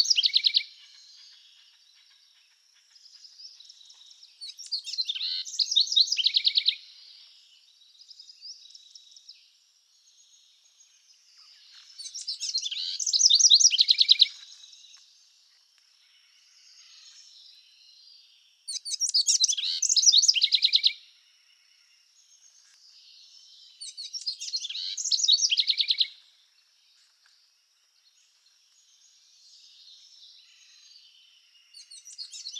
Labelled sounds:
House Wren (Troglodytes aedon)
- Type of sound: song